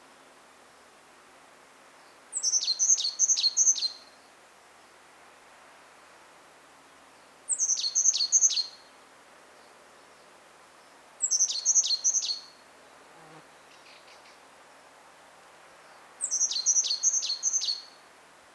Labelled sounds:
African Blue Tit (Cyanistes teneriffae)